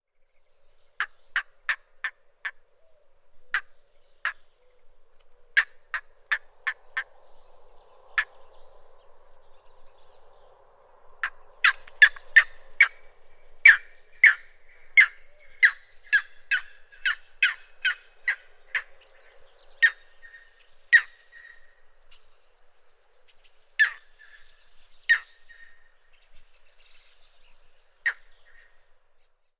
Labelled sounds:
Green Heron (Butorides virescens)
- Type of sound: call
- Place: Burro Creek, 58 mi NW Wickenburg, Arizona, United States
- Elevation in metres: 595
- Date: 2008-07-08 07:59
- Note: Calling from the top of a mesquite tree in a desert oasis, then flying to another nearby tree